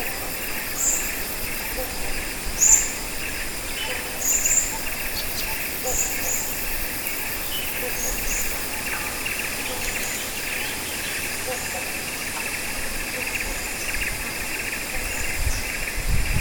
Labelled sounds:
Rhinoceros Hornbill (Buceros rhinoceros)
- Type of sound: call